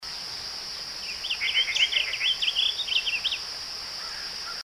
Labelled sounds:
Blue Grosbeak (Passerina caerulea)
- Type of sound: song
- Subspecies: caerulea
- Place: Cades Cove, Great Smoky Mountains National Park, Tennessee, United States
- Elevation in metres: 400
- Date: 2012-06-20
- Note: Singing from the edge of open fields